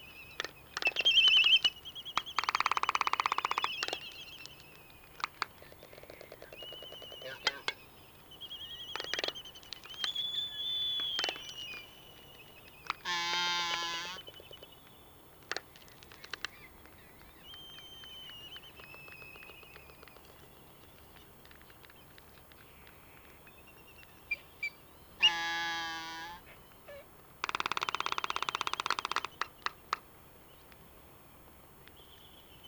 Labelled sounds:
Laysan Albatross (Phoebastria immutabilis)